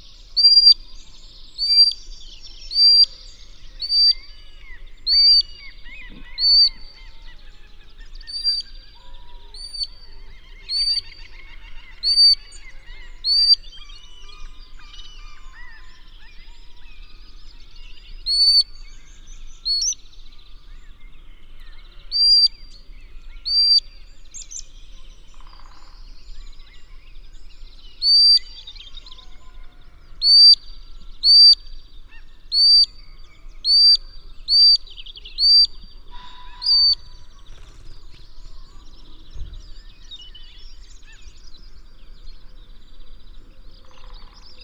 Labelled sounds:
Common Sandpiper (Actitis hypoleucos)
- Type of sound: call